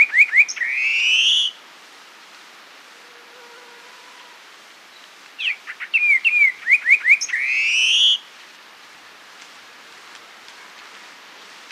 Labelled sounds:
Blue-grey Saltator (Saltator coerulescens)
- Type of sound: song